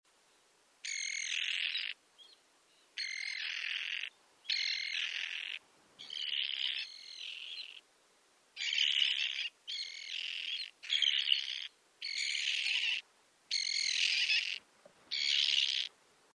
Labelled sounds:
Common Tern (Sterna hirundo)
- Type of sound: alarm call
- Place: Hengsha Island, Shanghai, Chongming, China
- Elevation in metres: 0
- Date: 2018-08-14 13:30